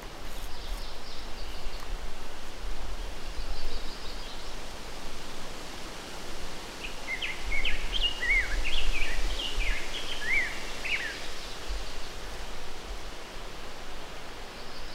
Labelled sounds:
Black-headed Grosbeak (Pheucticus melanocephalus)
- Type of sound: song